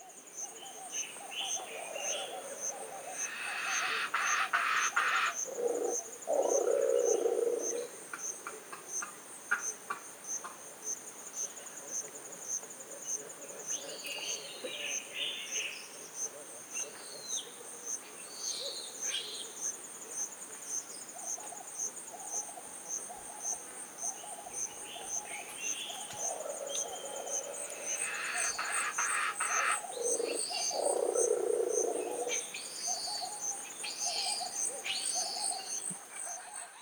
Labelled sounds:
White-backed Night Heron (Gorsachius leuconotus)
- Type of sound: song
- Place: Wassadou, Tambacounda, Senegal
- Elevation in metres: 10
- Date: 2018-06-16 19:15
- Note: One of two birds seen later leaving their day roost in dense trees on river bank, calling (singing?) at dusk, at regular intervals (ca. every 20-60 sec), heard twice on this recording. The at short kôk calls at 0:07 are also believed to be this species. Note initial soft "growl" followed by loud harsh hissing, then two dove-like rolling notes. Mostly heard about an hour before sunset and an hour after sunrise. Probably same bird as XC421210, which see for further comments. Also Guinea Baboons in background